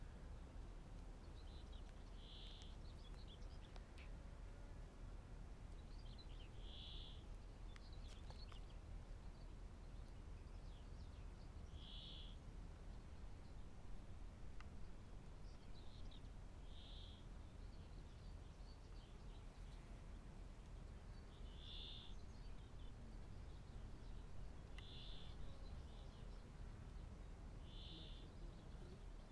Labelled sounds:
Brambling (Fringilla montifringilla)
- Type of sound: call
- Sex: male
- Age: adult
- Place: Grenen, Skagen, Frederikshavn Municipality, North Denmark Region, Denmark
- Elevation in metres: 0
- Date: 2022-06-05 10:05